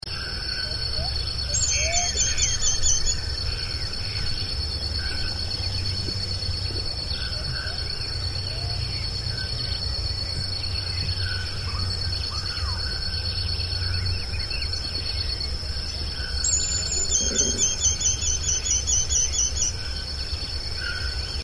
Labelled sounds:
White-throated Hummingbird (Leucochloris albicollis)
- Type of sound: song
- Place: Mt. Anhangava, SE of Quatro Barras, Parana, Brazil
- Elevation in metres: 1015
- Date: 1998-12-14 07:54